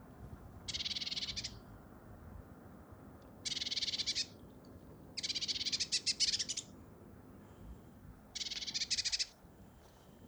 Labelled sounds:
Great Tit (Parus major)